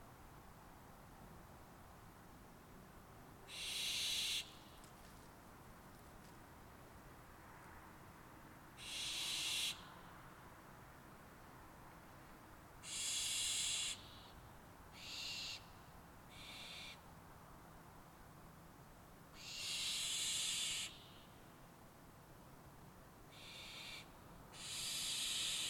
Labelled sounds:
Western Barn Owl (Tyto alba)
- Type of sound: begging call, hatchling or nestling
- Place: Leszno (near Lipno), Leszno, Wielkopolskie, Poland
- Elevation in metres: 100
- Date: 2021-10-31 06:20